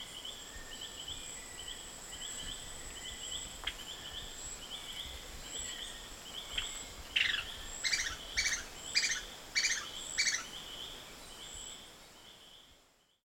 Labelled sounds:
Smoky-fronted Tody-Flycatcher (Poecilotriccus fumifrons)
- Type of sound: song